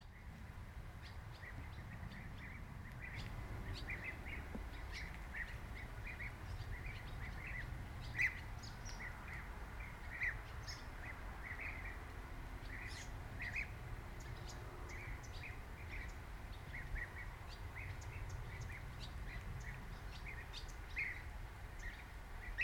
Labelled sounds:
European Bee-eater (Merops apiaster)
- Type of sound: flight call
- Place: Eğirdir, Eğirdir, Isparta, Turkey
- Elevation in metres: 900
- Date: 2022-09-03 20:00